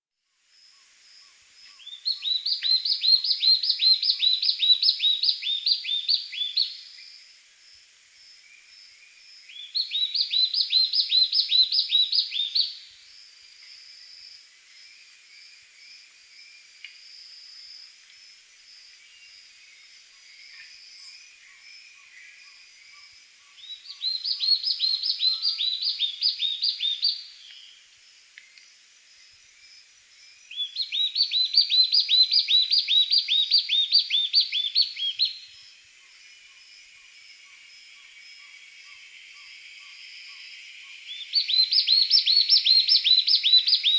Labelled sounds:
Spot-backed Antbird (Hylophylax naevius)
- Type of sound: song
- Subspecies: inexpectatus
- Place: Manu Amazonia Lodge, Cuzco, Peru
- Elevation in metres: 200
- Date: 2009-07-21 09:30
- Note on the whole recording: ID certainty 100%. (Archiv. tape 542 side A track 74 seq. A)